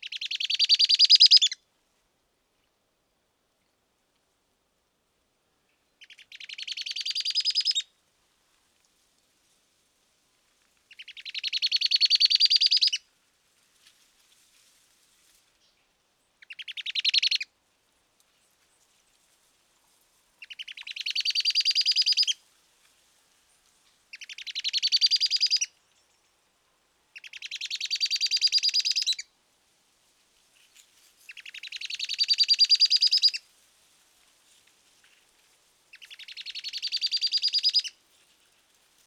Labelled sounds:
Black-throated Thistletail (Asthenes harterti)
- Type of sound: song